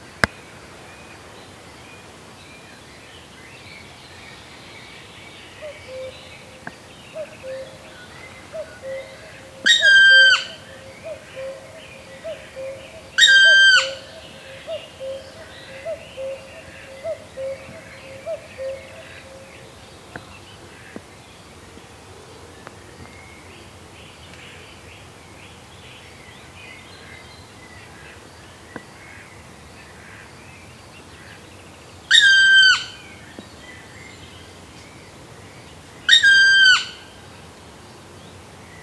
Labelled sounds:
Black Woodpecker (Dryocopus martius)
- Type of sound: call